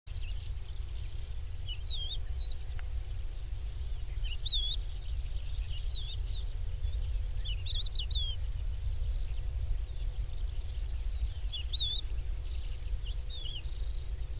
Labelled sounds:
Crested Lark (Galerida cristata)
- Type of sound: call, flight call
- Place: el planerón, belchite, zaragoza, aragón, Spain
- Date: 2017-04-25